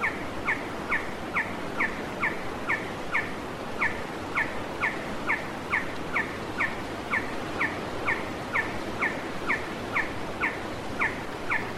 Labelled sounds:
Rufous-vented Tapaculo (Scytalopus femoralis)
- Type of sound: song